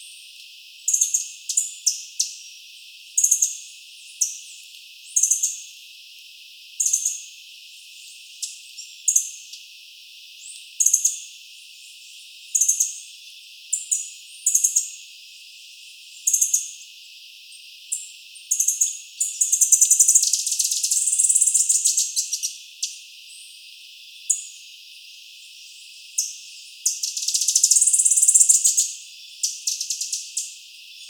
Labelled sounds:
Ashy-throated Bush Tanager (Chlorospingus canigularis)
- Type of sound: song